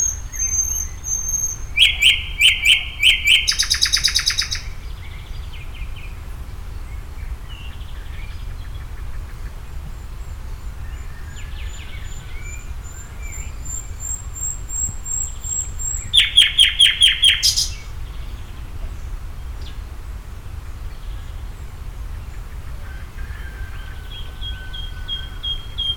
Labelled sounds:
Common Nightingale (Luscinia megarhynchos)
- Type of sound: song